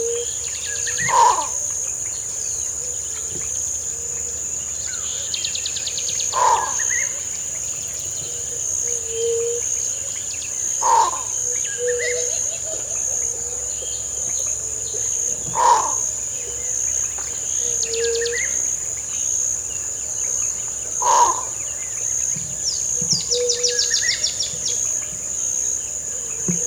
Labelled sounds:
Least Bittern (Ixobrychus exilis)
- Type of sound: call, song
- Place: Piedras, Tolima, Colombia
- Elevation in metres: 600
- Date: 2020-12-13 07:09
- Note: Interactions calls-songs from three individuals